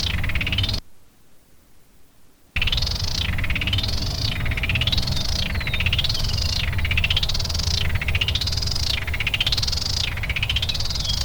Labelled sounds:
Apolinar's Wren (Cistothorus apolinari)